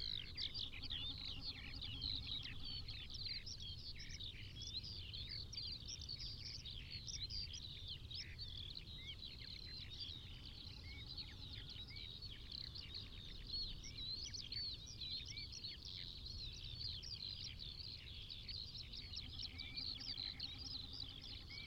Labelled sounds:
Common Snipe (Gallinago gallinago)